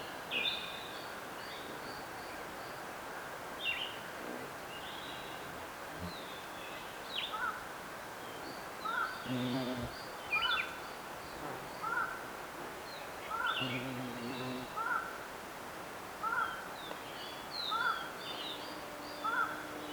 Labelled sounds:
Highland Tinamou (Nothocercus bonapartei)
- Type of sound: song